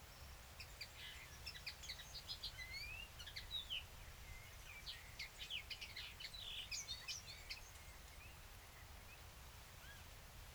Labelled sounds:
Common Linnet (Linaria cannabina)
- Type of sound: song